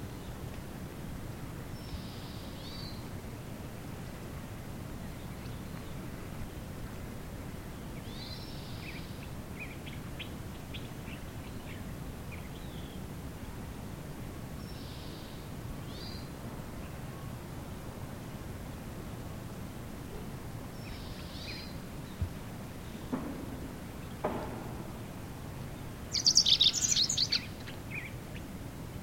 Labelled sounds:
Rufous-crowned Sparrow (Aimophila ruficeps)
- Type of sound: song